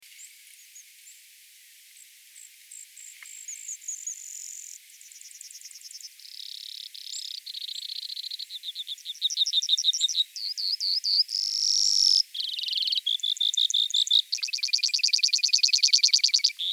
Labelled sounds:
Brewer's Sparrow (Spizella breweri)
- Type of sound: song
- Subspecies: breweri
- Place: Brewsters Ridge, Mesa Co., Colorado, United States
- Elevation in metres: 1500
- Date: 2015-04-23 08:12